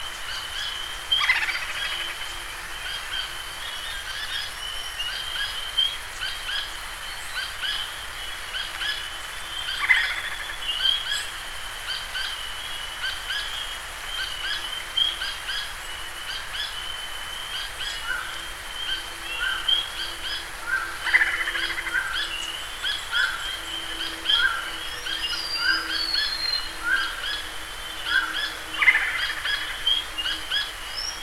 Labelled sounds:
Golden-headed Quetzal (Pharomachrus auriceps)
- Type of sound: call
- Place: Dinira National Park, Lara 2400 -, Venezuela
- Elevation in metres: 2600
- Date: 2000-07-23 08:00